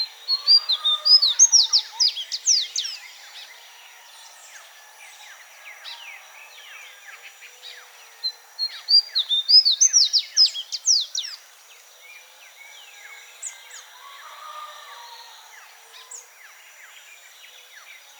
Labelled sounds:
Ruddy-breasted Seedeater (Sporophila minuta)
- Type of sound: song